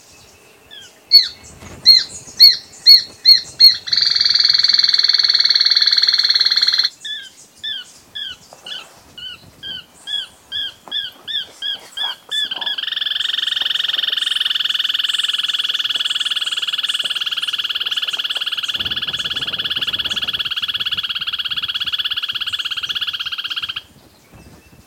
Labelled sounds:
Brown-rumped Tapaculo (Scytalopus latebricola)
- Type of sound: song
- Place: Santa Marta, Magdalena, Colombia
- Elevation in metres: 2600
- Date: 2021-11-27 07:00